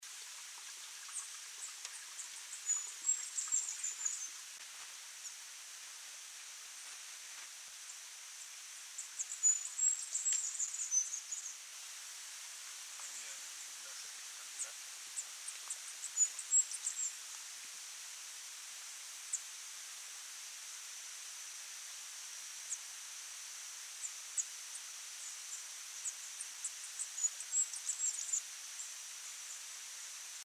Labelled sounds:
Masked Flowerpiercer (Diglossa cyanea)
- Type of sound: song
- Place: Cotopaxi (Caripero Project area), Ecuador
- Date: 1998-03-29